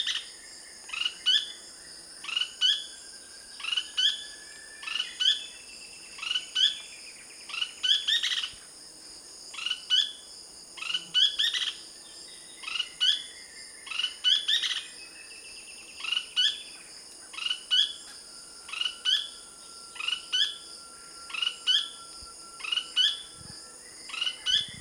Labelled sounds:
Chestnut-throated Spinetail (Synallaxis cherriei)
- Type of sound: song